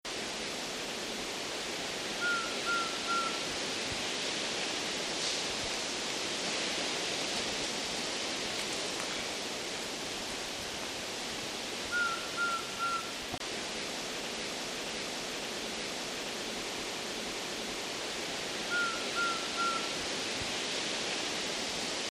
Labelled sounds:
East Brazilian Pygmy Owl (Glaucidium minutissimum)
- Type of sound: song
- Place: Linhares, Espirito Santo, Brazil
- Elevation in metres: 50
- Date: 2013-02-03 17:00